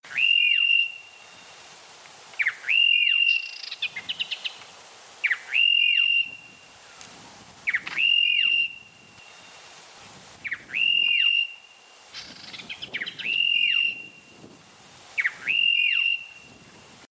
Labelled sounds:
Brubru (Nilaus afer)
- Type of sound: call
- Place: Rustenburg, Bojanala, North West, South Africa
- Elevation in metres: 1200
- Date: 2015-09-20 10:00
- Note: A single bird calling and a Chestnut-vented Warbler calling in between